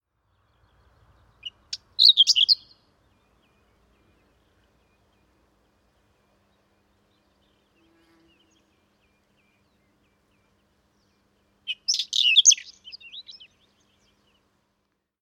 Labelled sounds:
Whinchat (Saxicola rubetra)
- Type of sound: song
- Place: Degernäs, Umeå, Västerbottens län, Sweden
- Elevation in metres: 10
- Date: 2020-06-15 09:00